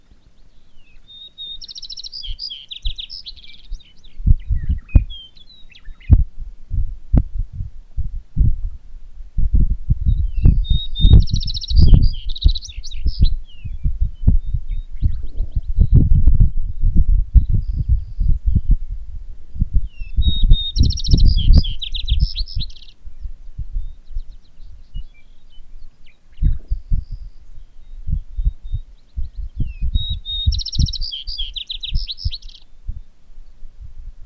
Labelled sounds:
Vesper Sparrow (Pooecetes gramineus)
- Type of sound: song
- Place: Kevin Rim, Toole County, Montana, United States
- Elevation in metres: 1200
- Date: 2015-05-09 07:36